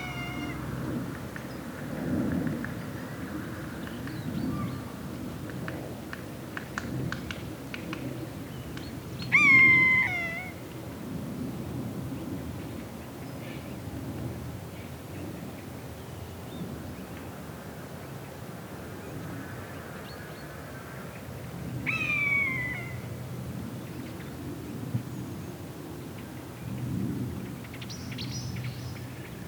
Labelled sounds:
Common Buzzard (Buteo buteo)